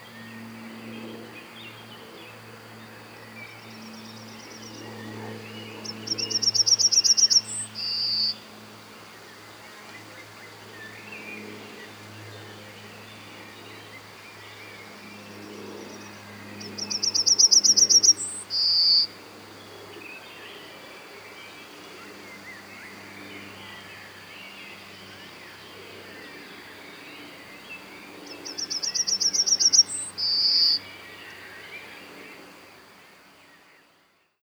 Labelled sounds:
Yellowhammer (Emberiza citrinella)
- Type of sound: song